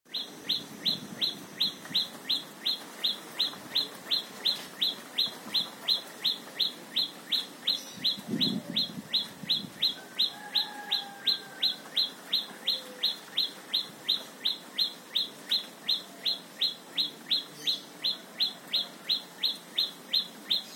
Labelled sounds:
Common Tailorbird (Orthotomus sutorius)
- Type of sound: alarm call
- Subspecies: edela
- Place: Bandung, West Java, Indonesia
- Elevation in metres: 1
- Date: 2019-09-08 08:36
- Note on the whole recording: Bird clearly seen sitting on shaft of cassava plant (Manihot esculenta), about 1 meter above the ground, below banana plant (Musa acuminata) . Record it from about 5 meters distances